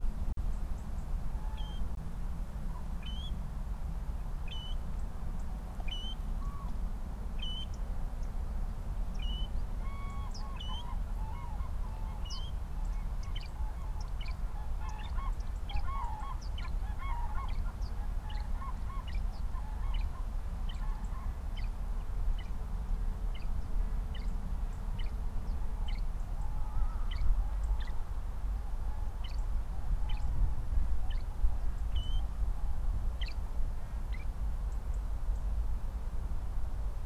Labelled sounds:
Great Grey Shrike (Lanius excubitor)
- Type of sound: call, song
- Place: Dahme-Spreewald (near Heidesee), Brandenburg, Germany
- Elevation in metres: 30
- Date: 2014-10-24 09:35